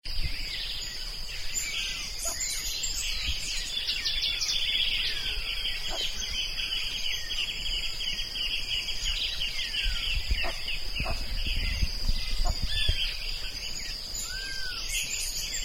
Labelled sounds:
Muscovy Duck (Cairina moschata)
- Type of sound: alarm call
- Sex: female
- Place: Estancia San Alonso (CLT), Ibera, Corrientes, Argentina
- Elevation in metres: 80
- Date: 2010-12-29 6:00
- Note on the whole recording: Perched on a branch at a periferical 'mogote' tree